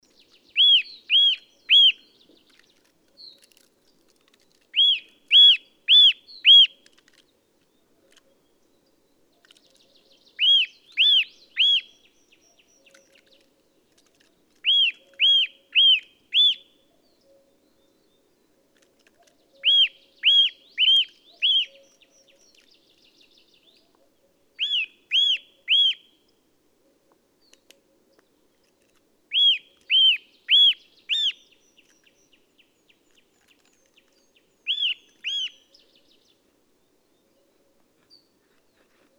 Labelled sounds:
Eurasian Nuthatch (Sitta europaea)
- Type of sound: call
- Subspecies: asiatica
- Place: Chuluut Gol, Mongolia
- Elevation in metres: 2240
- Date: 2013-05-24 06:12